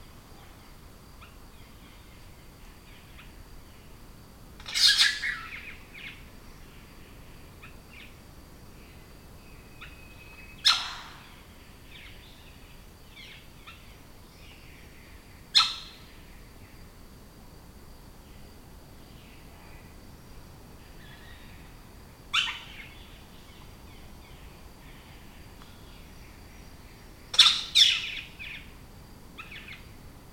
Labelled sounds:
Tooth-billed Bowerbird (Scenopoeetes dentirostris)
- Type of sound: song